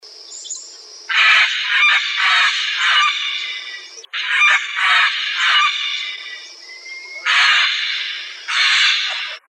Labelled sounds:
Pesquet's Parrot (Psittrichas fulgidus)
- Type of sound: alarm call, call
- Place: Kiunga Km17 on road to Tabubil, Papua New Guinea
- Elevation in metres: 70
- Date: 1990-07-22 07:00